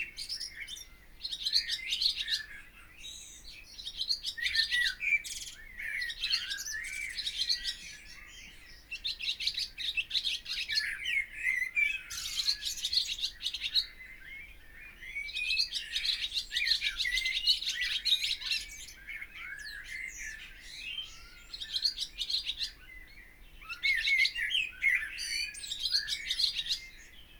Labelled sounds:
Barn Swallow (Hirundo rustica)
- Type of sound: song